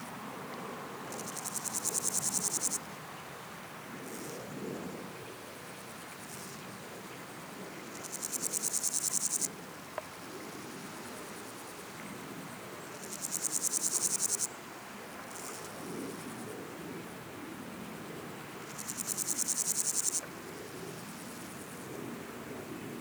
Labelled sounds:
Meadow Grasshopper (Pseudochorthippus parallelus)
- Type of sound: calling song